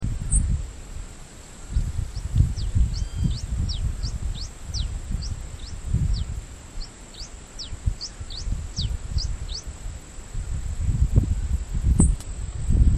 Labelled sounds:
Black-and-rufous Warbling Finch (Poospiza nigrorufa)
- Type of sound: call, song
- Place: Banhado do Maçarico region, Rio Grande, Rio Grande do Sul, Brazil
- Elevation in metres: 2
- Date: 2011-07-27 10:00
- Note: After playback; in thicket near bullrush and forest patch